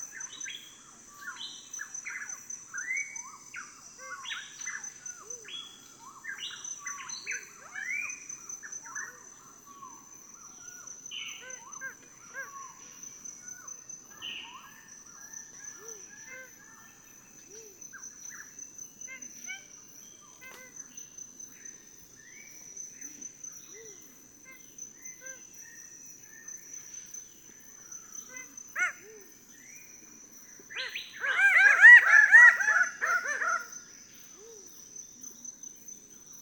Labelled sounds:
Red Bird-of-paradise (Paradisaea rubra)
- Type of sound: song